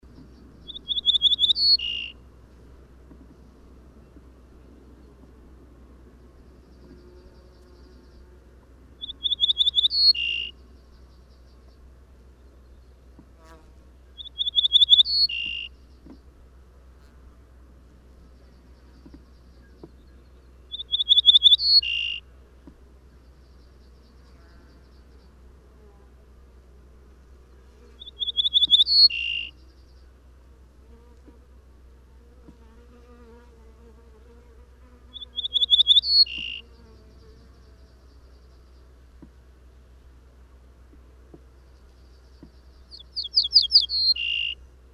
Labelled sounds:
Ortolan Bunting (Emberiza hortulana)
- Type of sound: song
- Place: Coll de la Creueta, El Berguedà, Catalunya, Spain
- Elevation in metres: 1900
- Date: 2019-07-10 12:00